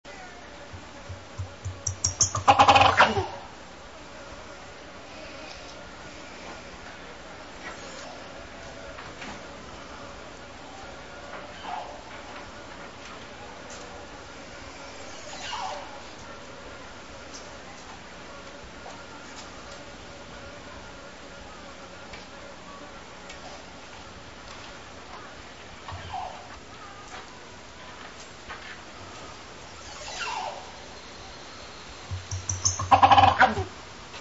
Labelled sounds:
Ocellated Turkey (Meleagris ocellata)
- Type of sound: song
- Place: Chan Chich lodge, Belize
- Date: 2005-03-27